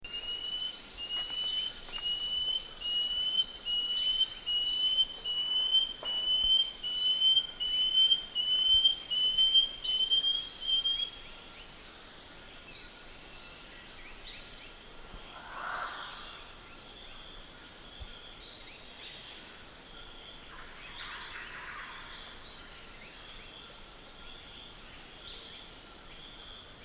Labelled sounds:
Banded Antbird (Dichrozona cincta)
- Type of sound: song
- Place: Pantiacolla, Peru
- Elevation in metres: 440
- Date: 2014-07-20 06:00
- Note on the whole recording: Calling from open terra firme forest. Amazing!